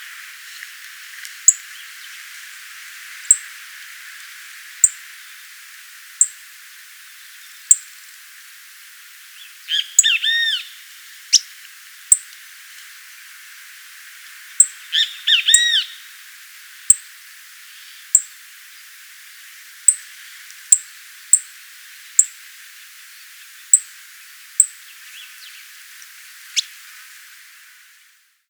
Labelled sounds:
Saffron Finch (Sicalis flaveola)
- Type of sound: song